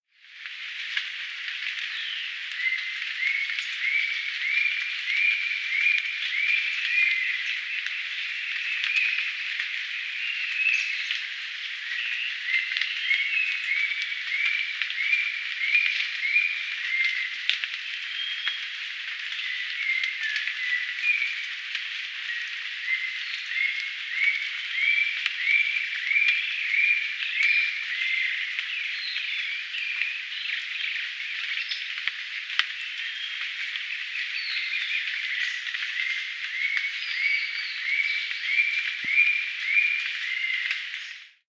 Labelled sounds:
White-eyed Attila (Attila bolivianus)
- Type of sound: ID certainty 100%. (Archiv. tape 544 side A track 56 seq. A)